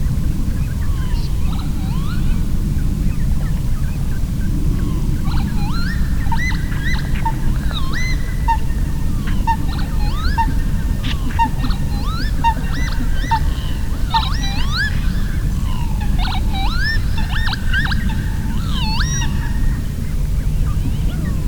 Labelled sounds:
Northern Lapwing (Vanellus vanellus)
- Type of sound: song
- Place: Le Plessis-Lastelle, Manche, Normandie, France
- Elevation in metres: 0
- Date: 2018-04-26 22:20